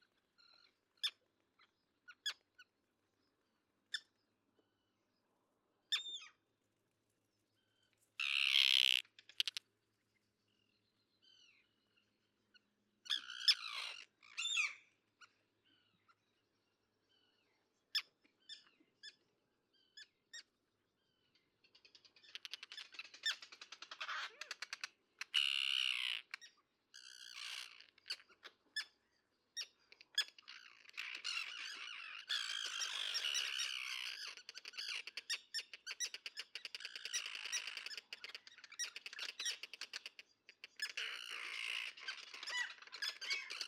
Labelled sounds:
Common Tern (Sterna hirundo)
- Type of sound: alarm call